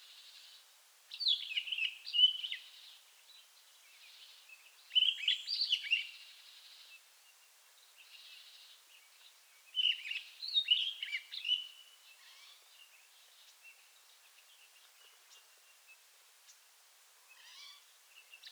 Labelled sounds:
Townsend's Solitaire (Myadestes townsendi)
- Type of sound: song